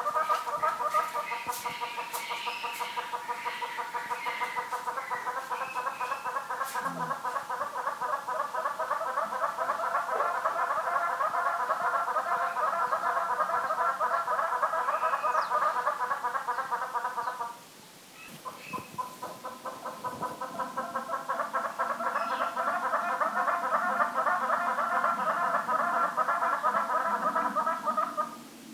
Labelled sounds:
Damara Red-billed Hornbill (Tockus damarensis)